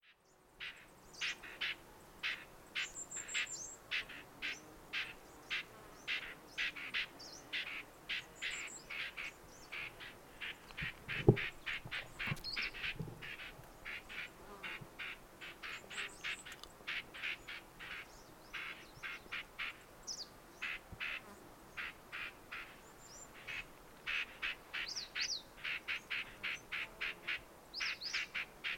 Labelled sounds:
Common Whitethroat (Curruca communis)
- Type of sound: call
- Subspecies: rubicola
- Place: Jyrgalan - hike to lake, Kyrgyzstan
- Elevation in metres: 2600
- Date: 2019-07-31 12:00
- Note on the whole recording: Scolding calls from pair carrying food. Also Hume's Warbler